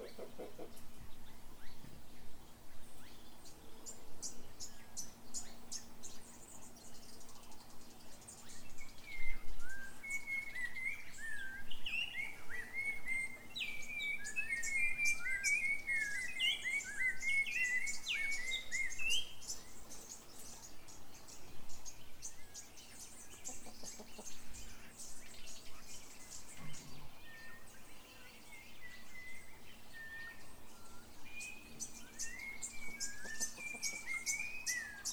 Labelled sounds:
Yellow-backed Oriole (Icterus chrysater)
- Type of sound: song